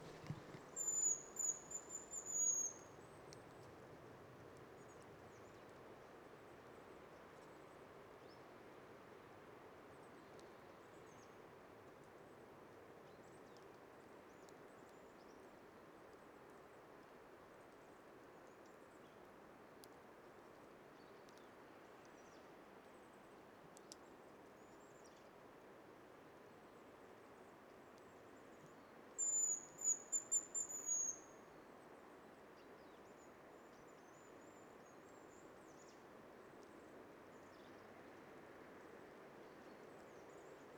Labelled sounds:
Hazel Grouse (Tetrastes bonasia)
- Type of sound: song
- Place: Grande-Rivière Château, Jura, Bourgogne-Franche-Comté, France
- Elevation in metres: 1100
- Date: 2021-04-05 07:00